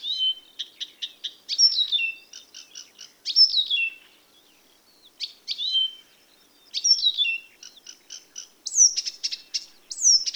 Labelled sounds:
Blyth's Reed Warbler (Acrocephalus dumetorum)